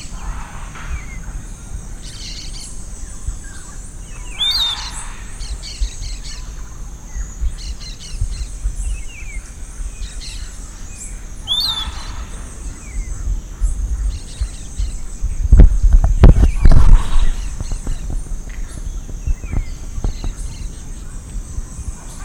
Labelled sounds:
Piratic Flycatcher (Legatus leucophaius)
- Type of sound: call